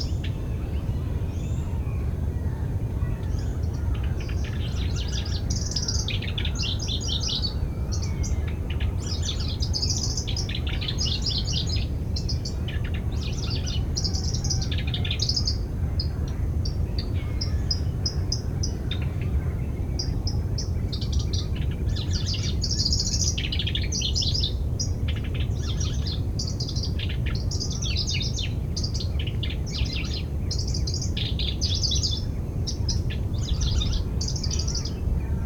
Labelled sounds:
Styan's Grasshopper Warbler (Helopsaltes pleskei)
- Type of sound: song